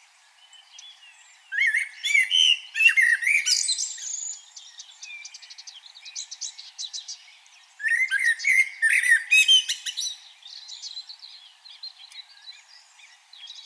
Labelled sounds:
Common Blackbird (Turdus merula)
- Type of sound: song